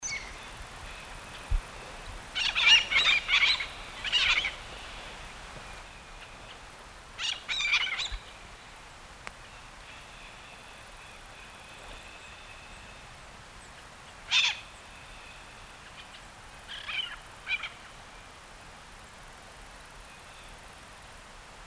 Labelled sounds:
Golden-plumed Parakeet (Leptosittaca branickii)
- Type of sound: call
- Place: Hacienda Las Cruces (Area La Ceja), Toche, Municipio Ibague, Tolima, Colombia
- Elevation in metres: 2500
- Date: 1998-06-18 16:35